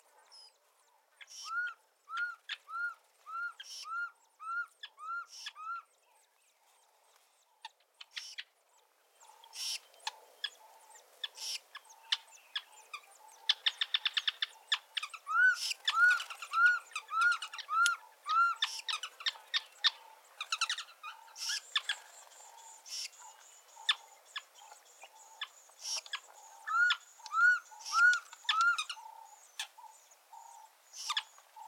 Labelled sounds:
Common Scimitarbill (Rhinopomastus cyanomelas)
- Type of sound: song
- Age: adult
- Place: Benfontein Nature Reserve, Kimberley, Free State, South Africa
- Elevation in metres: 1200
- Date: 2019-11-04 07:00
- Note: High pass filtered (6oo Hz, 36dB) Mild noise reduction. Habitat: Acacia tree savanna Behavior: vocalizing from tree top